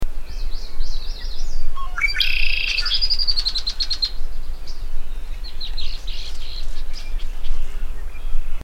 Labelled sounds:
Red-winged Blackbird (Agelaius phoeniceus)
- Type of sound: song
- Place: 3 km south of Fishing Lake, SK, Canada
- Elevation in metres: 3
- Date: 2013-06-04 19:33